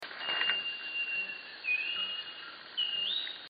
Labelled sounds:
Brown-winged Schiffornis (Schiffornis turdina)
- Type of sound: song
- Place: Ome Ecological Station, Purite River, Amazonas dep. 70 Km N of Leticia, Colombia
- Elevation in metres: 110
- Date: 2009-07-01